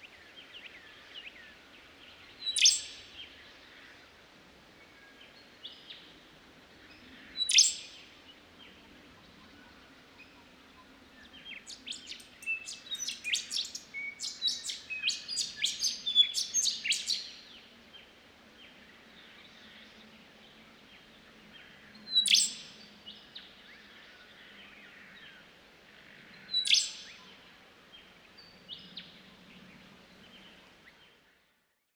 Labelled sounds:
Rufous Songlark (Cincloramphus mathewsi)
- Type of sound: song